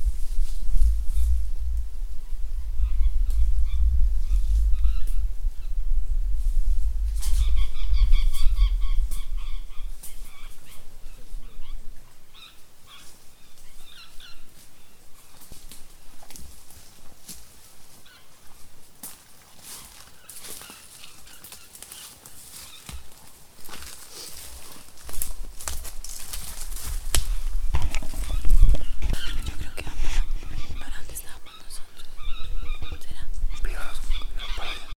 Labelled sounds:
Fuertes's Parrot (Hapalopsittaca fuertesi)